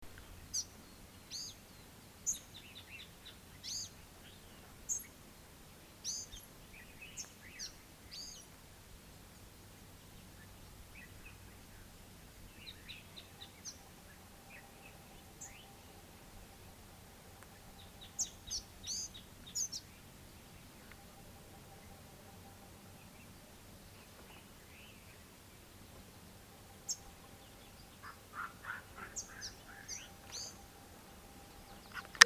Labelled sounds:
Gambaga Flycatcher (Muscicapa gambagae)
- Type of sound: song
- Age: adult
- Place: Tanomah, Tanomah, Aseer Province, Saudi Arabia
- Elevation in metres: 2200
- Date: 2020-07-29 10:00